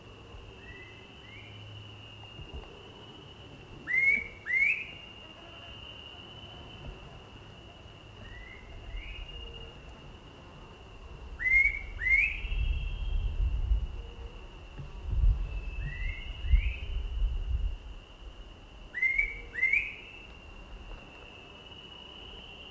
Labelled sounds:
Santa Marta Antpitta (Grallaria bangsi)
- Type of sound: song